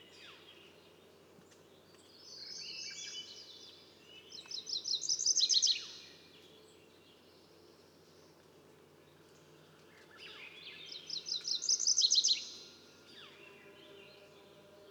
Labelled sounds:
MacGillivray's Warbler (Geothlypis tolmiei)
- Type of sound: song